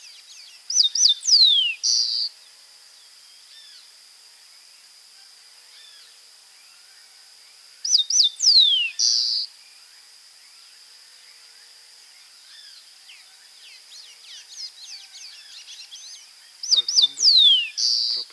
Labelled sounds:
Rufous-collared Sparrow (Zonotrichia capensis)
- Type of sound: song